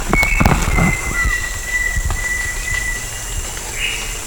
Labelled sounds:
Black-faced Antthrush (Formicarius analis)
- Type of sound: song
- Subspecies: panamensis
- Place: Pipeline Road, Colon, Panama
- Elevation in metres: 100
- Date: 2000-12-24
- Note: Another Black-faced Antthrush calling in background near end